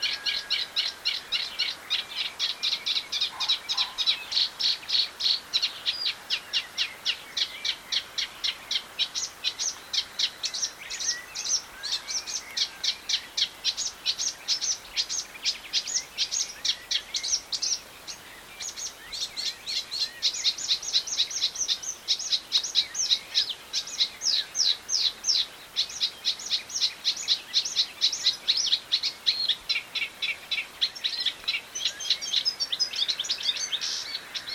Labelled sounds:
Eurasian Reed Warbler (Acrocephalus scirpaceus)
- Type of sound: song